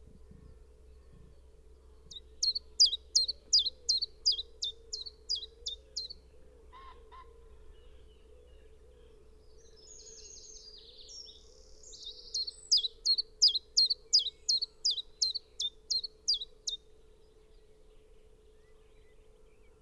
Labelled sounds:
Common Chiffchaff (Phylloscopus collybita)
- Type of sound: song